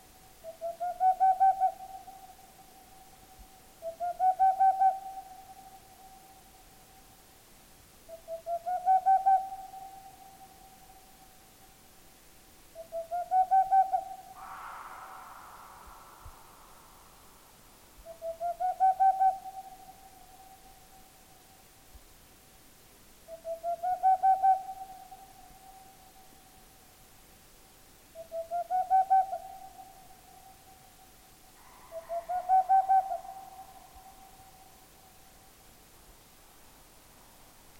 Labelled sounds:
Boreal Owl (Aegolius funereus)
- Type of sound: song